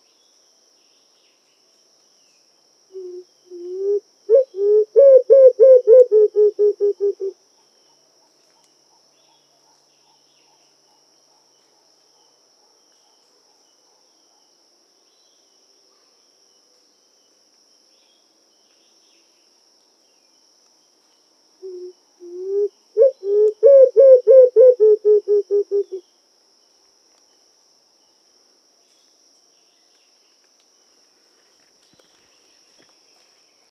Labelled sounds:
Eastern Bronze-naped Pigeon (Columba delegorguei)
- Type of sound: song